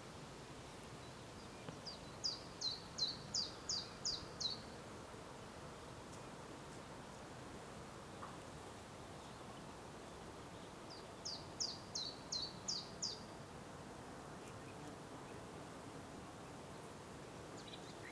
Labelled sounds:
Common Chiffchaff (Phylloscopus collybita)
- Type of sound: song